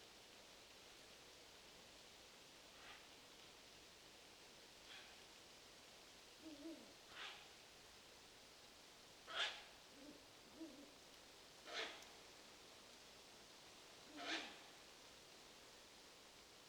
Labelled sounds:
Ural Owl (Strix uralensis)